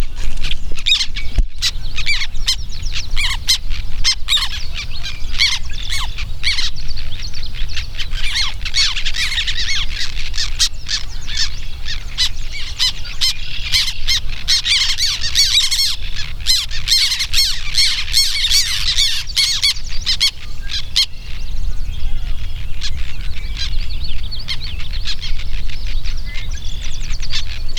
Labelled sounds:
Black Tern (Chlidonias niger)
- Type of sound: call
- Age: adult
- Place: Ogontz Bay Boat Launch, Delta County, Michigan, United States
- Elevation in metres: 180
- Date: 2023-05-31 09:30
- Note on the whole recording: Unmodified recording of six Black Terns, four of which were perched on pilings that support the wooden boat launch. All appeared to be adults in breeding plumage. Prior to this, the birds had been actively flying over the marsh, and occasionally settling down within the marsh onto the ground. The loudest screech-like calls were made by one of the birds that flew in a threatening way above the recordist, who was about five meters away from the perched birds. At the end of the recording, all of the birds were in flight again, mostly making bark calls. Two other recordings of the same birds: XC806301 and XC806305